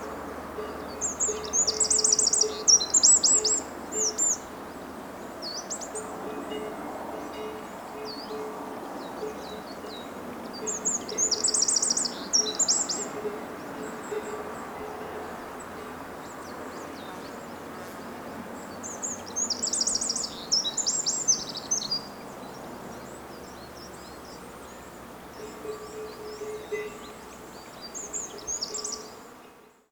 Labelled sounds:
Eurasian Wren (Troglodytes troglodytes)
- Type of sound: song